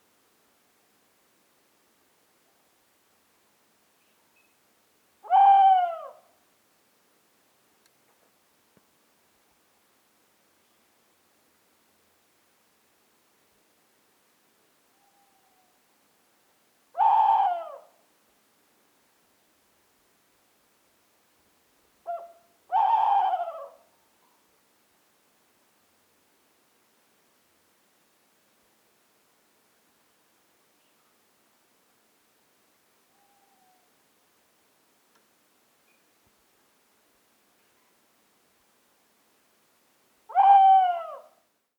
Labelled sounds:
Tawny Owl (Strix aluco)
- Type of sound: song